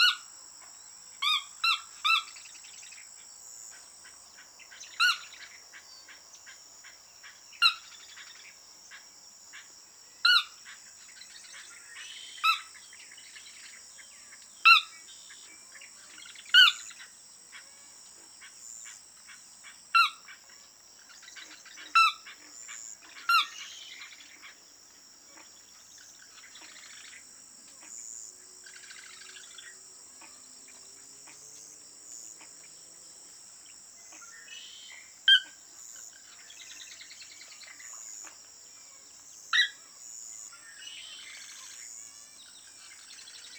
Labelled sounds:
Sora (Porzana carolina)
- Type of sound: call